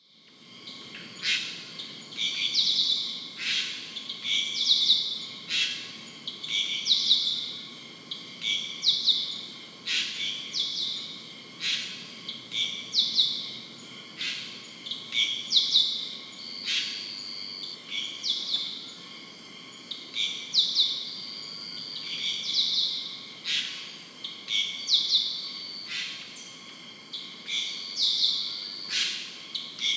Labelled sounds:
Hair-crested Drongo (Dicrurus hottentottus)
- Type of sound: call
- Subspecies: leucops
- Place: Sulawesi: Tangkoko lowlands, Indonesia
- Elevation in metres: 30
- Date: 2018-05-02 09:30